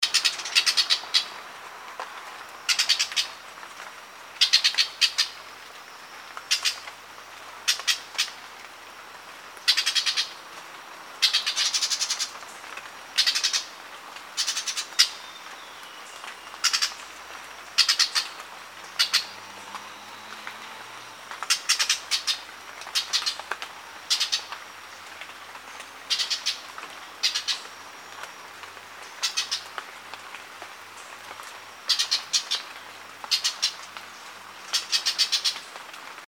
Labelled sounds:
Bay Wren (Cantorchilus nigricapillus)
- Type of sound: call
- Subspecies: costaricensis
- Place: Arenal Volcano NP (Peninsula sector), Alajuela, Costa Rica
- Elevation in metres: 600
- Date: 2019-02-02